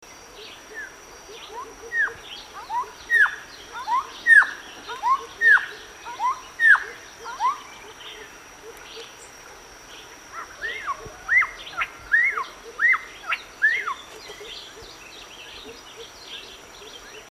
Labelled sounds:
Rufous-backed Wren (Campylorhynchus capistratus)
- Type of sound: song
- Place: Finca Daniel, Costa Rica
- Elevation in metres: 600
- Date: 2002-07-17